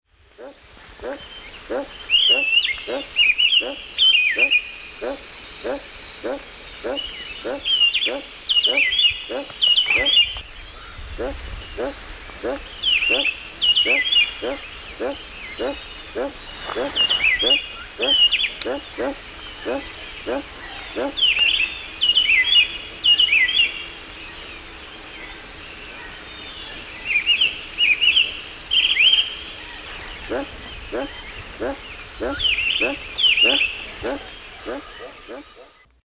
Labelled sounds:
Plumbeous-backed Thrush (Turdus reevei)
- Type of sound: song
- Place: Loja: Macará-Zapotillo road, Ecuador
- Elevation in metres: 425